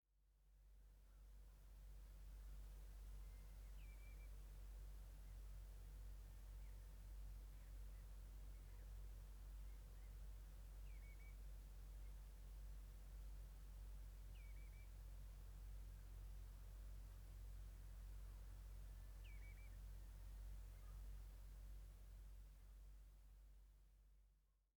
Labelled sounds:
Common Redshank (Tringa totanus)
- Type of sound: nocturnal flight call
- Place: Rùm, Highland Council, Scotland, United Kingdom
- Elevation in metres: 10
- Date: 2022-08-14 02:40